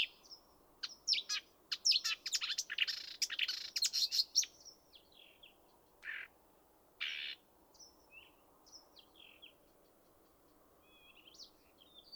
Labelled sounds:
Marsh Warbler (Acrocephalus palustris)
- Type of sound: song